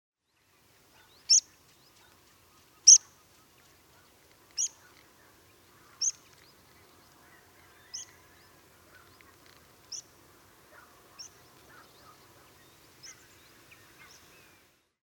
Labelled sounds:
Water Pipit (Anthus spinoletta)
- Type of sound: flight call, wing noise
- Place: Saeftinghe, Zeeland, Netherlands
- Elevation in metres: 0
- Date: 2020-11-28 08:45